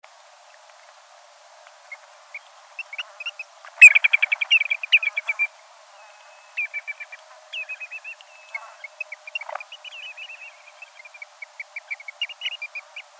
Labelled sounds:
Common Redshank (Tringa totanus)
- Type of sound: call, flight call
- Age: juvenile
- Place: Novocheboksarsk, gorod Novocheboksarsk, Chuvash Republic, Russian Federation
- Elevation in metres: 60
- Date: 2016-07-31 09:00